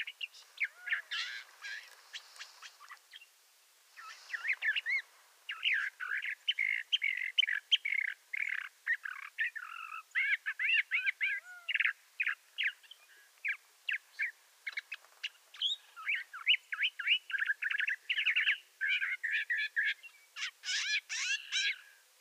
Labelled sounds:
Northern Mockingbird (Mimus polyglottos)
- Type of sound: song